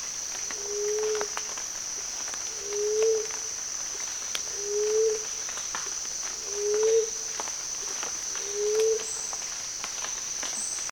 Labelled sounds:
Common Emerald Dove (Chalcophaps indica)
- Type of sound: song